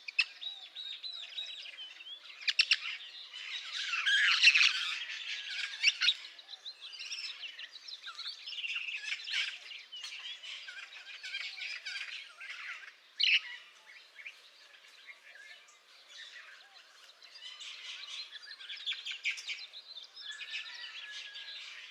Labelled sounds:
White-fronted Amazon (Amazona albifrons)
- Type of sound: call